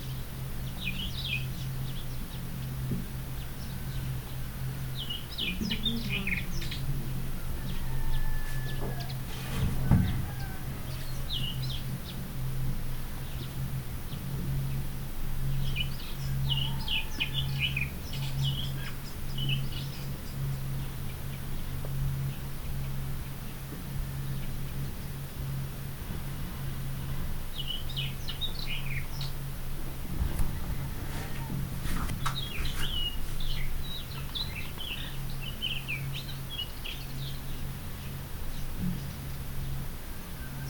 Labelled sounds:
Blue Rock Thrush (Monticola solitarius)
- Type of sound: song
- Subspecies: solitarius
- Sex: male
- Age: adult
- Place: Lipari (near Filicudi Porto), Provincia di Messina, Sicilia, Italy
- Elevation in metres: 200
- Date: 2021-07-20 07:00